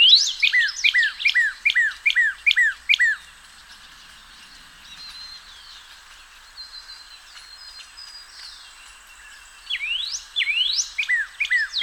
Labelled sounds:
Northern Cardinal (Cardinalis cardinalis)
- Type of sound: song